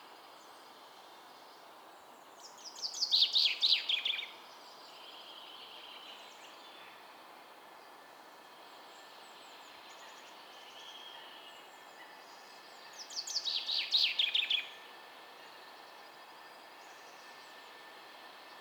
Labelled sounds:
Common Chaffinch (Fringilla coelebs)
- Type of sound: song
- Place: Rheindelta - Rheinholz, Gaißau, Vorarlberg, Austria
- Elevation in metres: 420
- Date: 2022-02-18 11:10